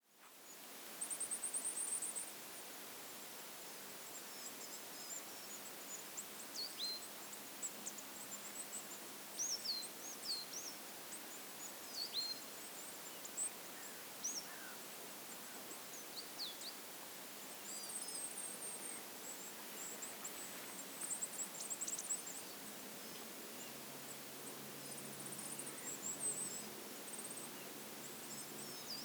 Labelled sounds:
Coal Tit (Periparus ater)
- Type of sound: call
- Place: Gemeinde Bürserberg (near Bürserberg), Bludenz District, Vorarlberg, Austria
- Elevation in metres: 1400
- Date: 2022-11-07 12:00